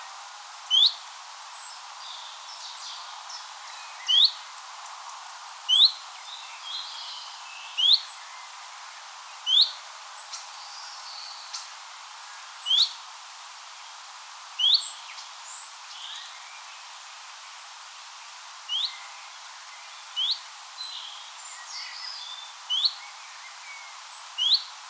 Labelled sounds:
Common Chiffchaff (Phylloscopus collybita)
- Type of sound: call
- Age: adult
- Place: Iteuil, Vienne, Nouvelle-Aquitaine, France
- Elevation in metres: 150
- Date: 2020-03-27 17:00